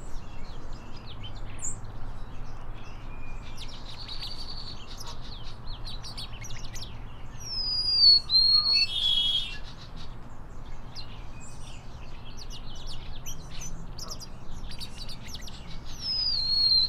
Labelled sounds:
Golden-crowned Sparrow (Zonotrichia atricapilla)
- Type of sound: song